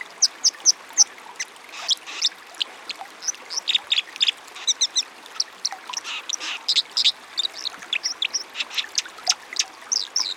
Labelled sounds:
White-throated Dipper (Cinclus cinclus)
- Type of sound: song